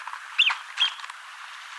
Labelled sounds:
Diademed Sandpiper-Plover (Phegornis mitchellii)
- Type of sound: flight call
- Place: Embalse El Yeso, Chile
- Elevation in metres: 2700
- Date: 2015-04-25 09:00